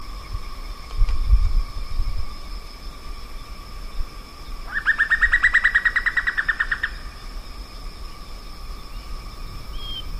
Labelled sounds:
Satanic Nightjar (Eurostopodus diabolicus)
- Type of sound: song
- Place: Gunung Rorekautimbu, Central Sulawesi, Indonesia
- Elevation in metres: 1700
- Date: 2009-12-07 20:00